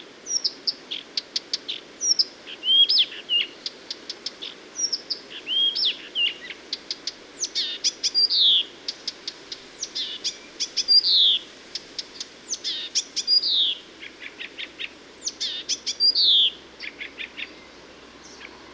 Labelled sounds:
Blyth's Reed Warbler (Acrocephalus dumetorum)
- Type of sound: song